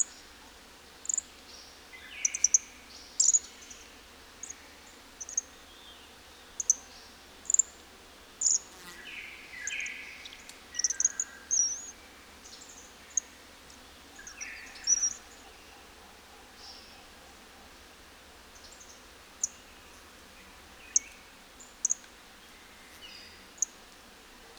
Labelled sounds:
Green Twinspot (Mandingoa nitidula)
- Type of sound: call